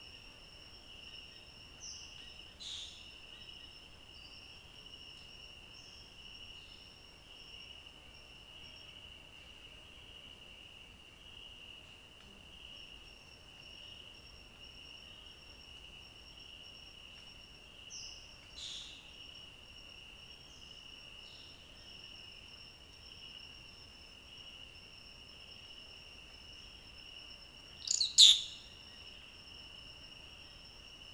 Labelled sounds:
Red-headed Manakin (Ceratopipra rubrocapilla)
- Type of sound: call
- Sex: male
- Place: Serra do Urubu, Pernambuco, Brazil
- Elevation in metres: 550
- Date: 2016-05-19 07:20
- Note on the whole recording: Two males on a display perch above me, moving back and forth, with occasional vocalizations. Under the canopy of a young forest. Recording made 2 metres away